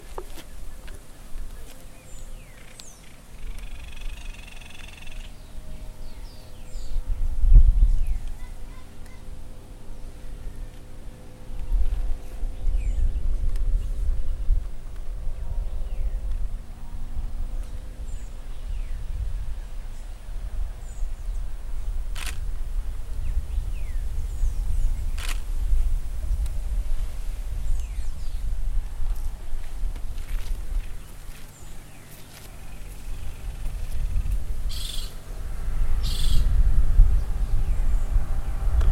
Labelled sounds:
Red-crowned Woodpecker (Melanerpes rubricapillus)
- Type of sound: song
- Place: Distracción, La Guajira, Colombia
- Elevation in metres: 460
- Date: 2016-06-28 07:00
- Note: two individuals were foraging in a tree near a trail within a place largely dominated by dry forest. Recording distance was 10 meters